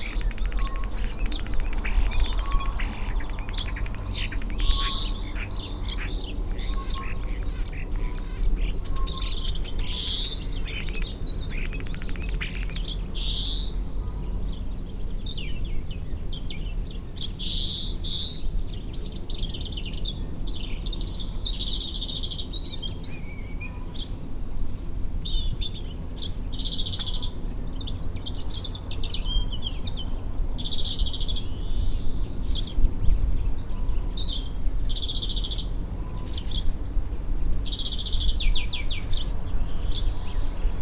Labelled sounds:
European Greenfinch (Chloris chloris)